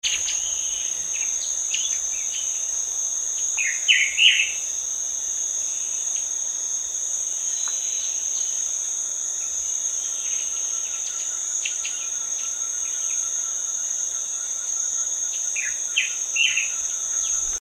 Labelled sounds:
Red-tailed Greenbul (Criniger calurus)
- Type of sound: song
- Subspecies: calurus
- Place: Korup National Park, Cameroon
- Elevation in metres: 100
- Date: 2012-03-29